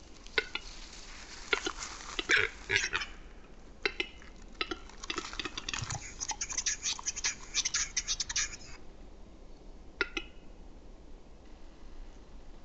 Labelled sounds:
Western Capercaillie (Tetrao urogallus)